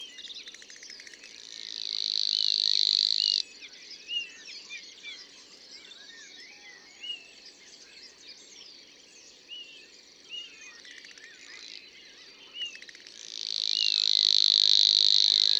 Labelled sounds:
Savi's Warbler (Locustella luscinioides)
- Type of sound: call, song
- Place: Gif-sur-Yvette, Essonne, Île-de-France, France
- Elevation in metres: 70
- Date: 2020-05-30 04:00